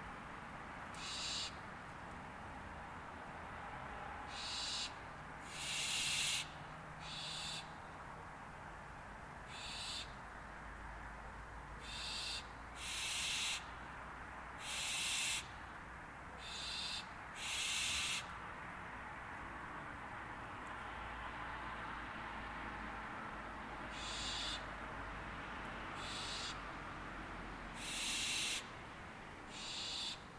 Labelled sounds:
Western Barn Owl (Tyto alba)